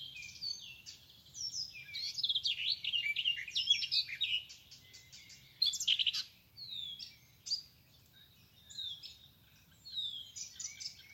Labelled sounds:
Blyth's Reed Warbler (Acrocephalus dumetorum)
- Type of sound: song